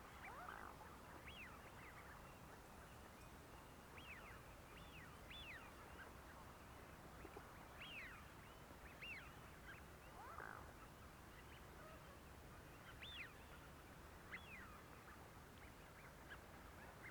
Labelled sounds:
Eurasian Wigeon (Mareca penelope)
- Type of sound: call